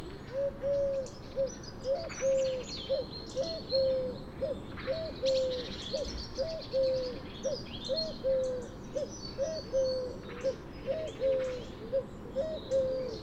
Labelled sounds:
Eurasian Collared Dove (Streptopelia decaocto)
- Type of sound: song
- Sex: male
- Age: adult
- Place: Arrondissement d’Ath (near Bernissart), Hainaut, Région Wallonne, Belgium
- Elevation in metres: 30
- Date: 2023-09-10 11:00
- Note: HPF 450Hz -6dB, +6dB